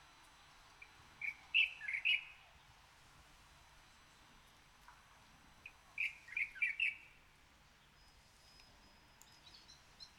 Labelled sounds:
Light-vented Bulbul (Pycnonotus sinensis)
- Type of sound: song